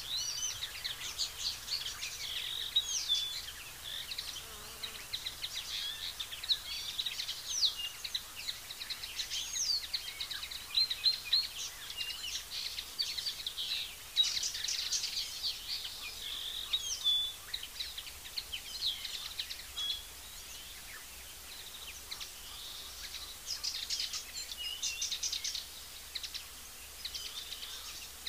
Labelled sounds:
Common Linnet (Linaria cannabina)